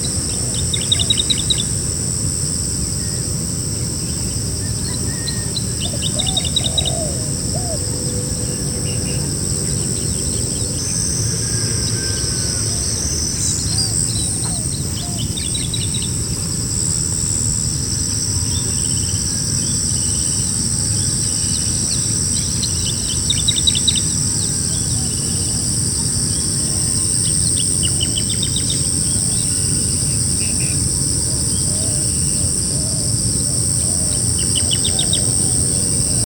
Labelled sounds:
Striated Grassbird (Megalurus palustris)
- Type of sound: song